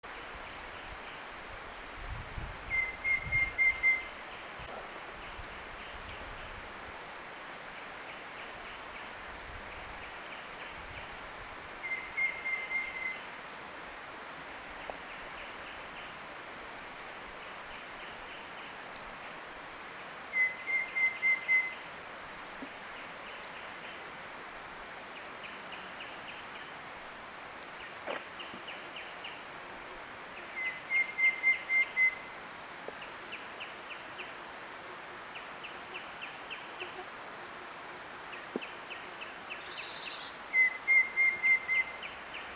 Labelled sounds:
Rufous-fronted Babbler (Cyanoderma rufifrons)
- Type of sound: call
- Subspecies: obscurum
- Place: Tambon Pran Buri, Amphoe Pran Buri, Chang Wat Prachuap Khiri Khan, Thailand
- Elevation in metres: 0
- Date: 2016-01-27 09:00